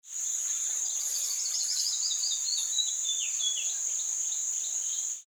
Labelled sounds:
White-breasted Nigrita (Nigrita fusconotus)
- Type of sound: song
- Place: Kirimia, Semuliki National Park, Bundibugyo, Western Region, Uganda
- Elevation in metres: 700
- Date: 2015-03-07 09:57